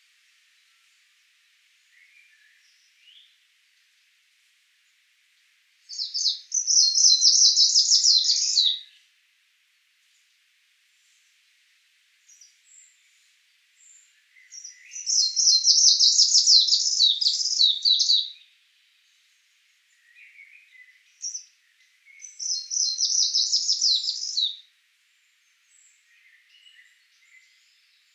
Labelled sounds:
Greenish Warbler (Phylloscopus trochiloides)
- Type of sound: song